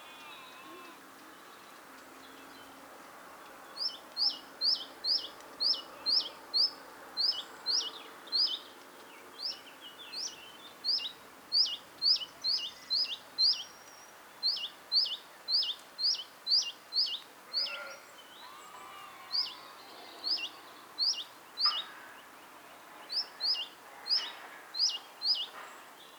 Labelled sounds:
Common Chiffchaff (Phylloscopus collybita)
- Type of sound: sweeo call